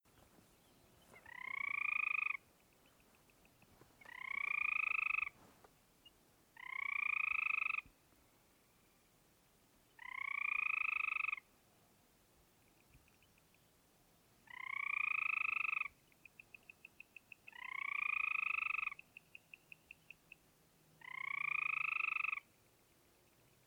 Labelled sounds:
Pale-bellied Tapaculo (Scytalopus griseicollis)
- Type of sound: song
- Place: Cundinamarca, Guasca, Reserva Forestal Río Blanco, Finca Carpatos, Palacio, Colombia
- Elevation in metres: 3000
- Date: 2016-01-06 07:00